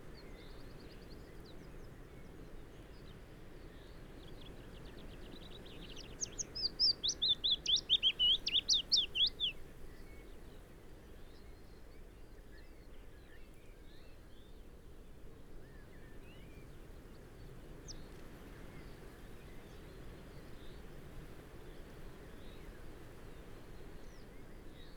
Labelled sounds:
Willow Warbler (Phylloscopus trochilus)
- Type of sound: song